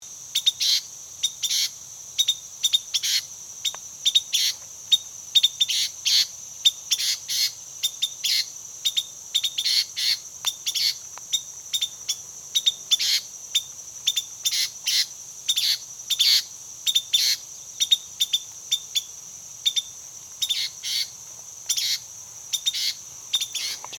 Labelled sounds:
Carolina Wren (Thryothorus ludovicianus)
- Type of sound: alarm call, call
- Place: Occoquan Bay NWR, Prince William County, Virginia, United States
- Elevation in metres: 0
- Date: 2021-08-03 08:30